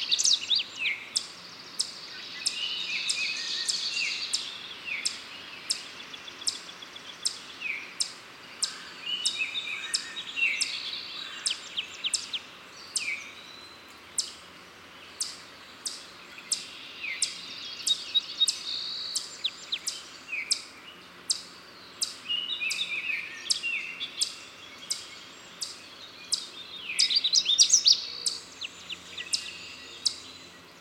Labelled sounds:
Canada Warbler (Cardellina canadensis)
- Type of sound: song